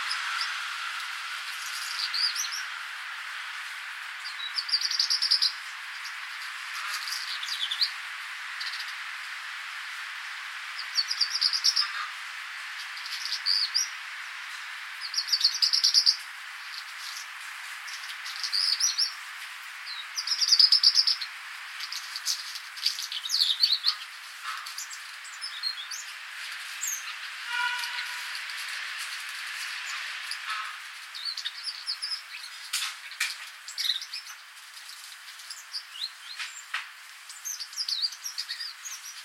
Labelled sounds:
Black Redstart (Phoenicurus ochruros)